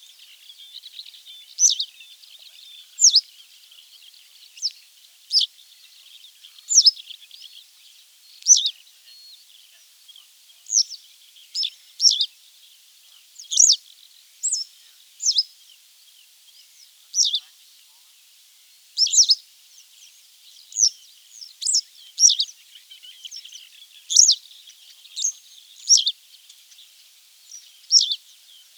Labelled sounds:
Western Yellow Wagtail (Motacilla flava)
- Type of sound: Call